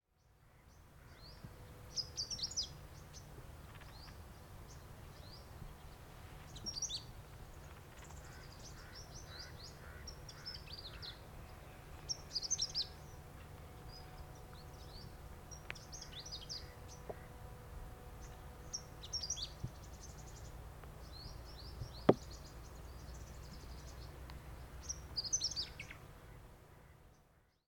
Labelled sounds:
Plain Leaf Warbler (Phylloscopus neglectus)
- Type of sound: song
- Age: adult
- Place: Dalma, Abu Dhabi, United Arab Emirates
- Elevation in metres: 10
- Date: 2021-12-14 08:00
- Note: Song from bird wintering in natural trees on edge of water treatment plant; one of at least five in immediate area